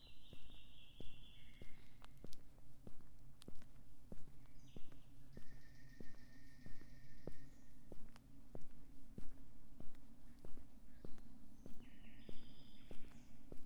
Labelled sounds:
Common Nightingale (Luscinia megarhynchos)
- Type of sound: song